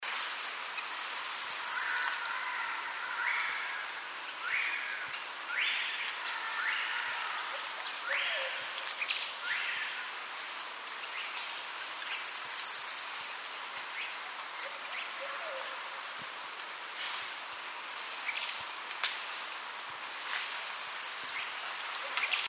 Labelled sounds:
Brown-bellied Stipplethroat (Epinecrophylla gutturalis)
- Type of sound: song
- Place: Iwokrama Forest, Guyana
- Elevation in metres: 50
- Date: 2006-11-21 16:19